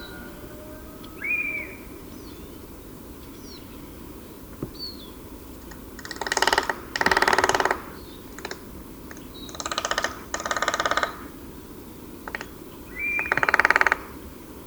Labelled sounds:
Lesser Spotted Woodpecker (Dryobates minor)